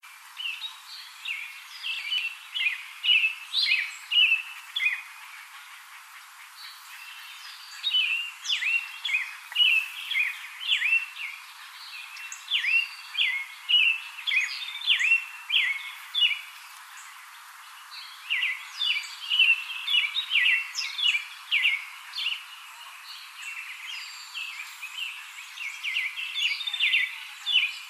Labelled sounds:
American Robin (Turdus migratorius)
- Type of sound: call, song
- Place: 1, Charlotte (near Charlotte), Mecklenburg, North Carolina, United States
- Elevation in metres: 190
- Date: 2013-04-25 10:00
- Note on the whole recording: In the trees of a garden in a residential area (suburbs of Charlotte). I think I recognized the two species in the foreground: American Robin and Carolina Wren. But what about the other species which are singing in the background ? Thanks in advance for your help. Bernard BOUSQUET